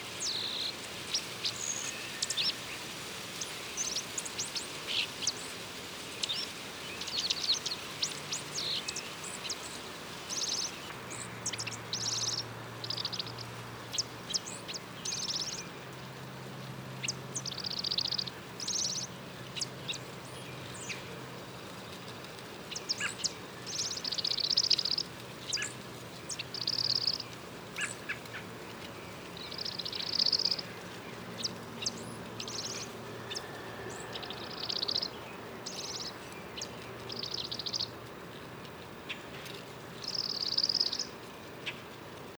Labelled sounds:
Dark-eyed Junco (Junco hyemalis)